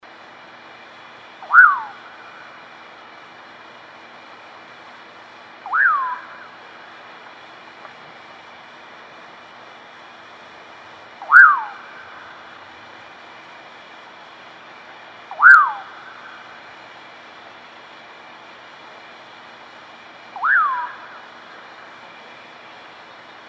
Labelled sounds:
Pauraque (Nyctidromus albicollis)
- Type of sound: song
- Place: Parque Estadual Chandless, Santa Rosa do Purus, Acre, Brazil
- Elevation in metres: 265
- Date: 2008-08-04 19:10
- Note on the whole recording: DCB 626-2, two individuals singing